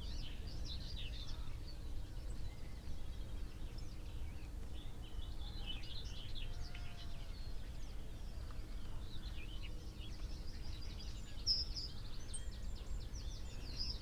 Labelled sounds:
Common Whitethroat (Curruca communis)
- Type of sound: song